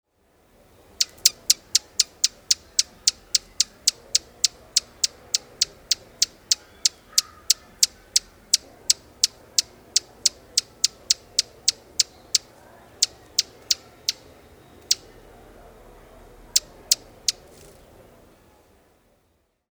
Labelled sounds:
Swallow-tailed Hummingbird (Eupetomena macroura)
- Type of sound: call, flight call
- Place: Queimados, Rio de Janeiro, Brazil
- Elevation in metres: 40
- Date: 2020-08-17 17:02